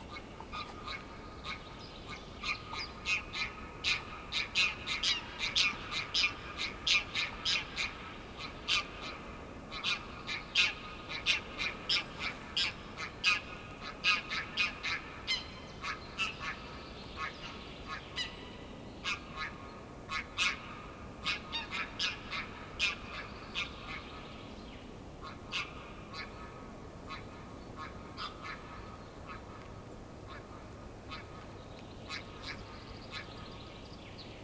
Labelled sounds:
Greylag Goose (Anser anser)
- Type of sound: call, duet, song
- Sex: female, male
- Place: Dahme-Spreewald (near Königs Wusterhausen), Brandenburg, Germany
- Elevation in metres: 40
- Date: 2020-04-09 09:10